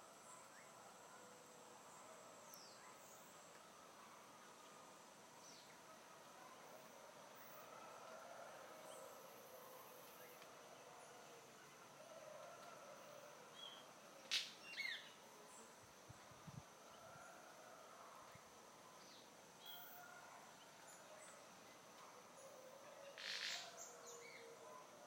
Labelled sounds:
Golden-collared Manakin (Manacus vitellinus)
- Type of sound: call